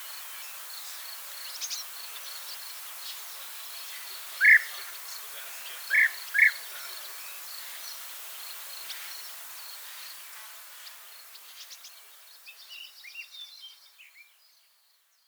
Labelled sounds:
European Bee-eater (Merops apiaster)